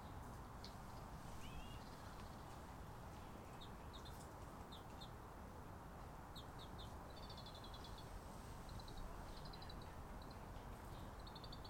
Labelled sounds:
Grey-capped Greenfinch (Chloris sinica)